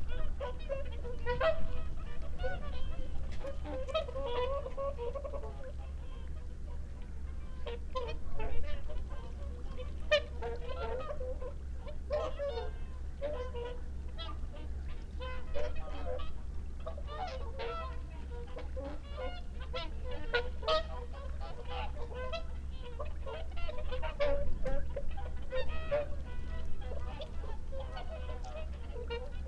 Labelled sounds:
Whooper Swan (Cygnus cygnus)